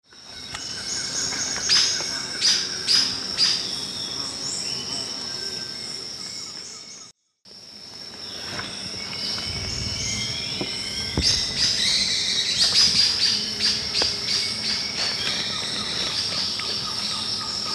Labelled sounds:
Black-tailed Leaftosser (Sclerurus caudacutus)
- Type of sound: call, song
- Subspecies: brunneus
- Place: Morona-Santiago: e-slope Cord. de Cutucú: Uuntsuants, Ecuador
- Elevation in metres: 650
- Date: 2002-01-19 06:20